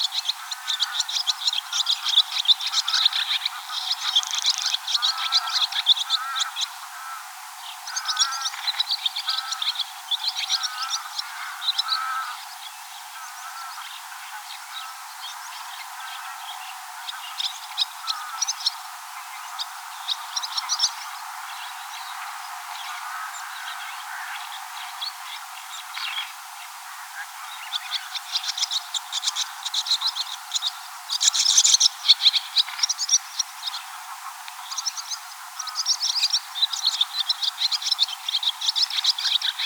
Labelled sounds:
Barn Swallow (Hirundo rustica)